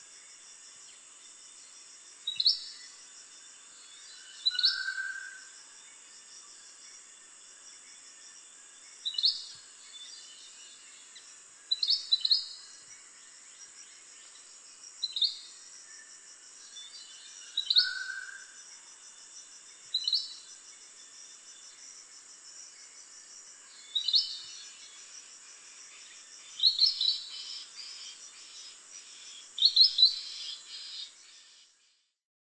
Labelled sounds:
Scaly-breasted Bulbul (Ixodia squamata)
- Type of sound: song